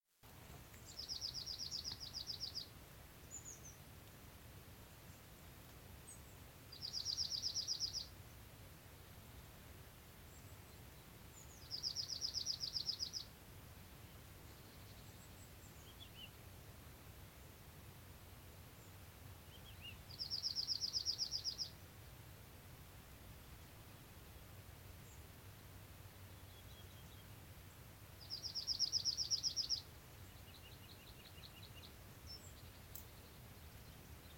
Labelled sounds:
Cirl Bunting (Emberiza cirlus)
- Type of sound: song
- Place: São Brás de Alportel (near Loulé), São Brás de Alportel, Faro District, Portugal
- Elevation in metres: 240
- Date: 2021-12-08 09:00